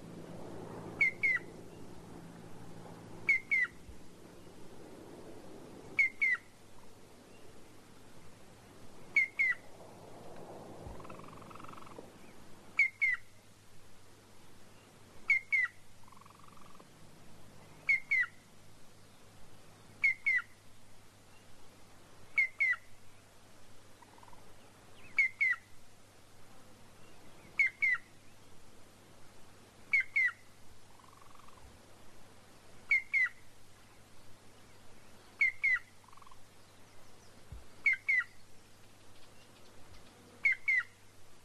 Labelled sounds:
Bolivian Antpitta (Grallaria cochabambae)